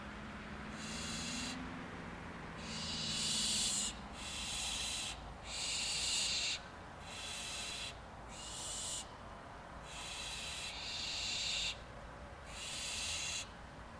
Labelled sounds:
Western Barn Owl (Tyto alba)
- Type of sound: begging call, hatchling or nestling
- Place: Leszno (near Lipno), Leszno, Wielkopolskie, Poland
- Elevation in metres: 100
- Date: 2021-10-30 22:45